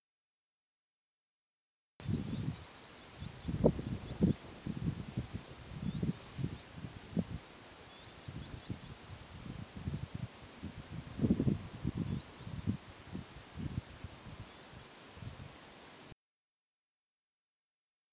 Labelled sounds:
Green Sandpiper (Tringa ochropus)
- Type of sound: call, song
- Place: Cabanas de Tavira (near Cabanas), Tavira, Faro, Portugal
- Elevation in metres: 0
- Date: 2018-09-12 20:10